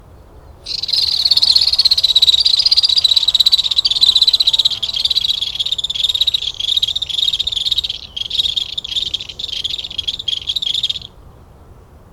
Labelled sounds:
Bogota Rail (Rallus semiplumbeus)
- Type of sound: duet, song
- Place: Parque La Florida, Bogota, Colombia
- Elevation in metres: 2500
- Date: 2013-05-28 07:00